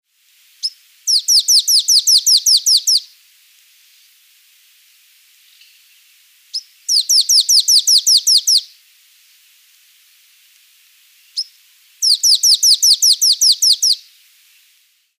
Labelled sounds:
Chaco Sparrow (Rhynchospiza strigiceps)
- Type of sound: song
- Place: La Cumbre, El Pungo, Cordoba, Argentina